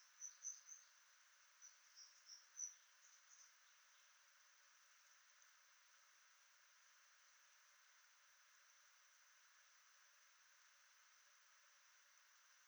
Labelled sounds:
White-throated Dipper (Cinclus cinclus)
- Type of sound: song